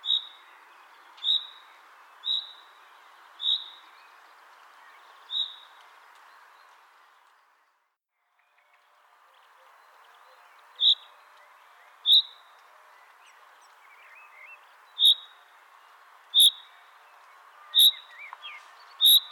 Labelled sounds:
Common Chaffinch (Fringilla coelebs)